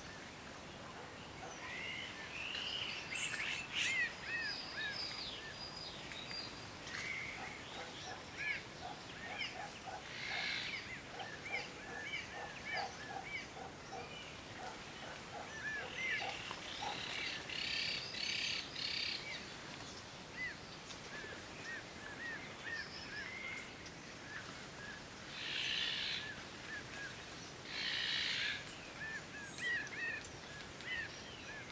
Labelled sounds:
Iberian Magpie (Cyanopica cooki)